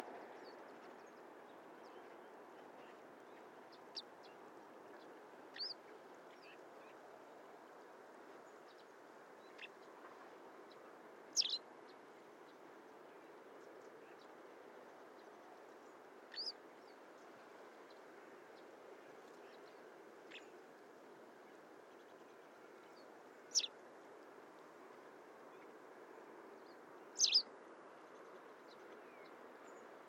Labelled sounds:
White Wagtail (Motacilla alba)
- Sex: male
- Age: adult
- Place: Glendoyne, Wexford, County Wexford, Ireland
- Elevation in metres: 30
- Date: 2022-11-30 08:30